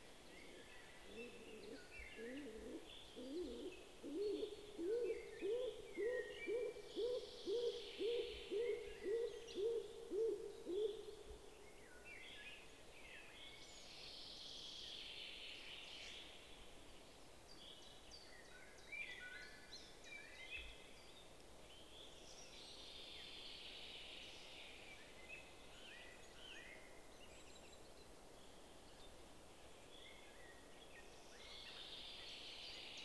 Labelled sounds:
Stock Dove (Columba oenas)
- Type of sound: song